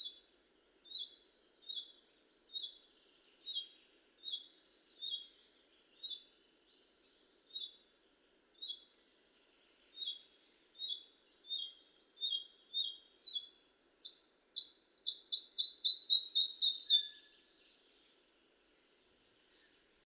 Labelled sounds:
Red-breasted Flycatcher (Ficedula parva)
- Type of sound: song